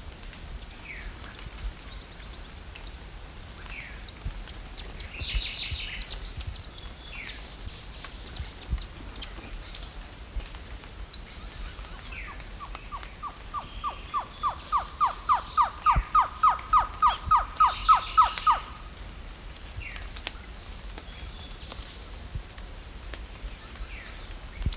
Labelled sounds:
Surucua Trogon (Trogon surrucura)
- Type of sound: song